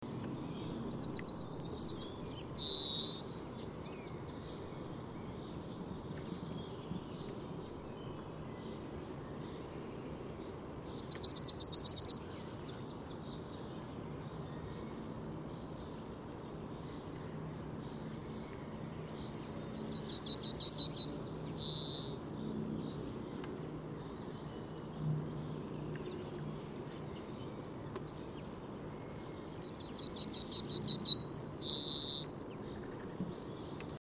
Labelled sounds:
Yellowhammer (Emberiza citrinella)
- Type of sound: song
- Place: Viernheimer Heide, Germany
- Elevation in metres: 98
- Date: 2010-04-25 11:56